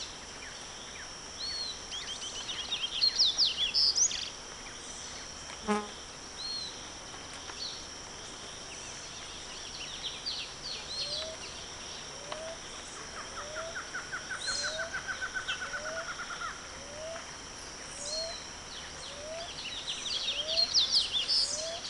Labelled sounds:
Yellow-bellied Seedeater (Sporophila nigricollis)
- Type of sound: song